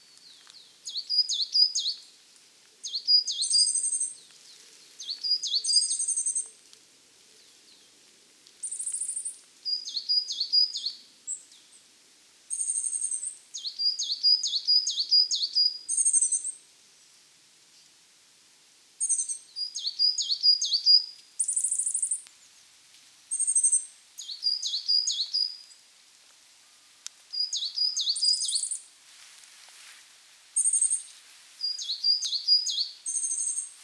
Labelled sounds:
Coal Tit (Periparus ater)
- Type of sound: call, song
- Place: Offenbach (near Dreieich), Darmstadt, Hessen, Germany
- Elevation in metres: 150
- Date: 2019-02-24 11:00
- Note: I find the high-frequency calls interesting. I could see a great tit and two coal tits